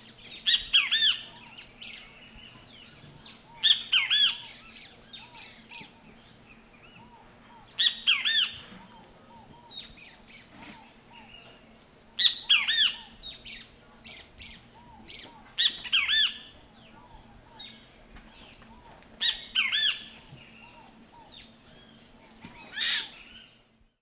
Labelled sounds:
Great Kiskadee (Pitangus sulphuratus)
- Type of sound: call